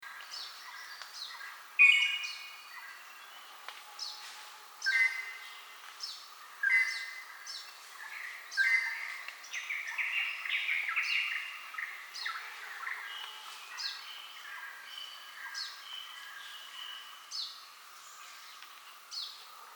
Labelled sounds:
Greater Racket-tailed Drongo (Dicrurus paradiseus)
- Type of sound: song
- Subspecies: paradiseus
- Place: Thattekad Bird Sanctuary--Urulanthanni, Idukki County, Kerala, India
- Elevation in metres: 60
- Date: 2016-02-03 07:49